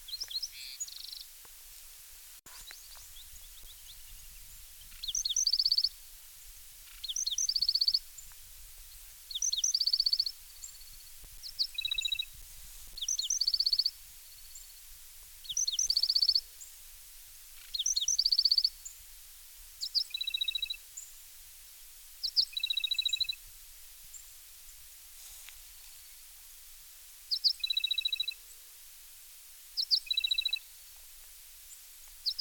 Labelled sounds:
Black-throated Sparrow (Amphispiza bilineata)
- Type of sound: song